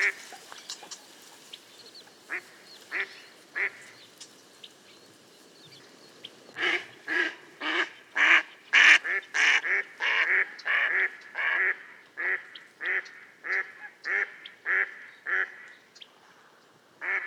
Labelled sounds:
Mexican Duck (Anas diazi)
- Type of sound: call